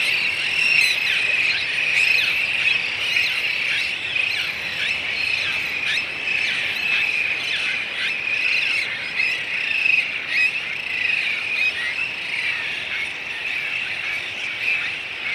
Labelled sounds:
Cassin's Auklet (Ptychoramphus aleuticus)
- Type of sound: song